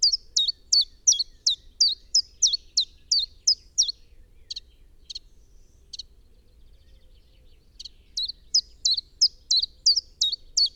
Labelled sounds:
Common Chiffchaff (Phylloscopus collybita)